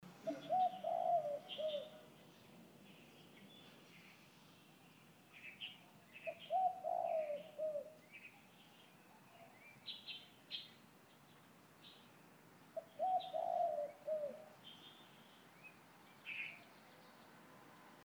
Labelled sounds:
Spotted Dove (Spilopelia chinensis)
- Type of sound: song
- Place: Yingzhou Park (North Gate) (near Shanghai), Shang Hai Shi, China
- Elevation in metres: 0
- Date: 2015-05-19 05:52